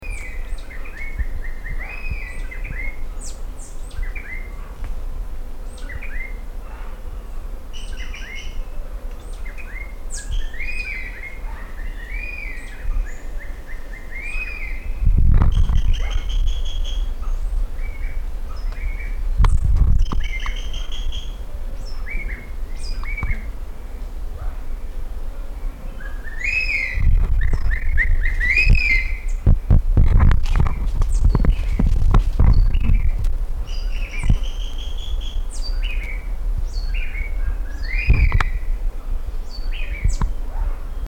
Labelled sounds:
Black Hawk-Eagle (Spizaetus tyrannus)
- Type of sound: call
- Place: El Limo, Loja, Ecuador
- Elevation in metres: 800
- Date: 2005-04-21 12:00